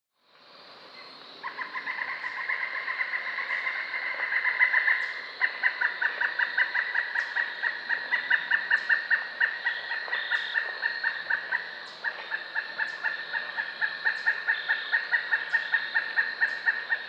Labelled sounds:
Pileated Woodpecker (Dryocopus pileatus)
- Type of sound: call
- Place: South River (near Lyndhurst), Augusta County, Virginia, United States
- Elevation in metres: 700
- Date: 2017-10-19 17:00